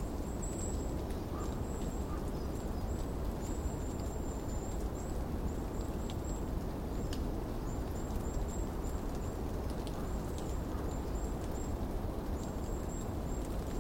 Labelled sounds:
Common Firecrest (Regulus ignicapilla)
- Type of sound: call